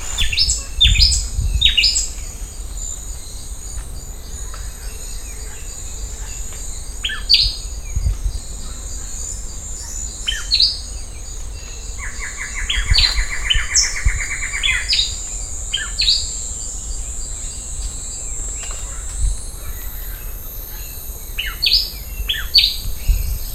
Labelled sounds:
Riverside Wren (Cantorchilus semibadius)
- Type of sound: song